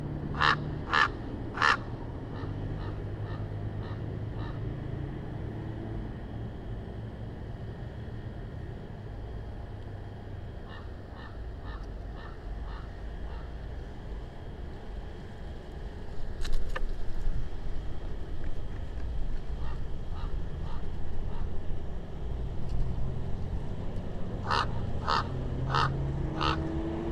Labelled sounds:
Northern Raven (Corvus corax)
- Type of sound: song
- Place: Bahía de los Ángeles, Ensenada, Baja California, Mexico
- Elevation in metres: 0
- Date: 2016-10-20 08:00